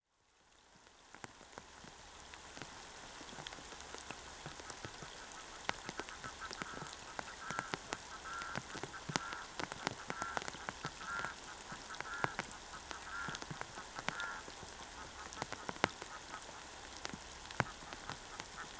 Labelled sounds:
Red-throated Loon (Gavia stellata)
- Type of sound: flight call
- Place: Hällögern; Västerbotten, Sweden
- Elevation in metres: 0
- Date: 2023-08-23 06:30